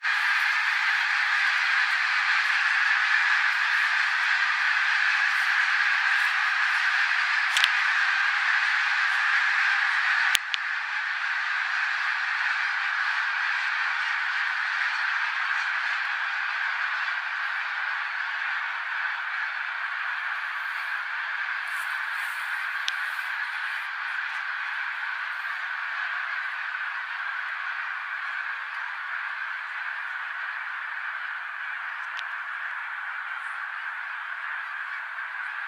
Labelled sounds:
Snow Goose (Anser caerulescens)
- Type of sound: call, flight call
- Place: Milford, Sussex County, Delaware, United States
- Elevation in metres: 0
- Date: 2016-01-09 14:30
- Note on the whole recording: Filtered wind noise below 500k, but it was diffficult to edit recording further without damaging it. Huge flock of about 5,000 snow geese in a field. Take off and circle around, then eventually settle down